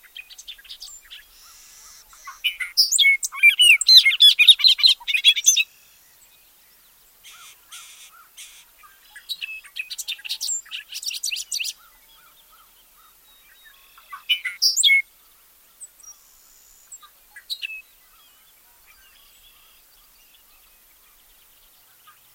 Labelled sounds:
Bobolink (Dolichonyx oryzivorus)
- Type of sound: song